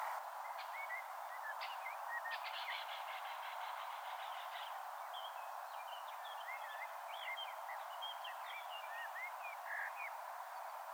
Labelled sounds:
Great Spotted Woodpecker (Dendrocopos major)
- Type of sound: call
- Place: Augsburg, Siebenbrunn, Siebenbrunner Wiese, Germany
- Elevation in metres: 500
- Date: 2016-07-07 07:30
- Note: "antagonistic call" - at the edge of mixed forest --recorder was fastened in a bush of this large meadow (mainly agriculturally unused) - sound was trapped